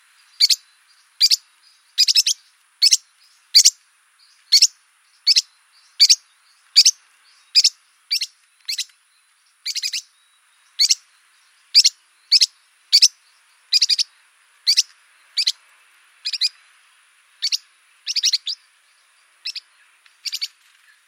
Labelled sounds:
Green-rumped Parrotlet (Forpus passerinus)
- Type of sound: call
- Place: Riohacha, La Guajira, Colombia
- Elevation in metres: 0
- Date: 2016-12-11 09:00